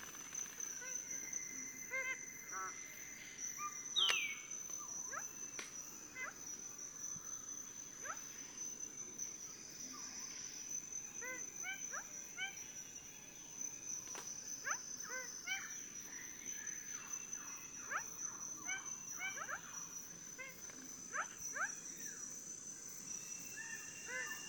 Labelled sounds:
Red Bird-of-paradise (Paradisaea rubra)
- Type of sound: song